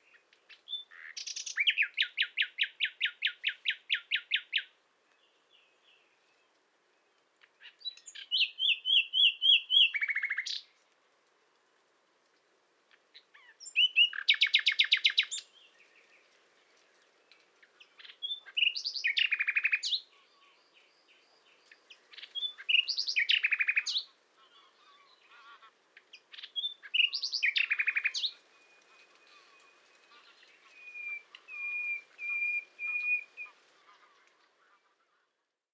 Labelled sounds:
Common Nightingale (Luscinia megarhynchos)
- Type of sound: song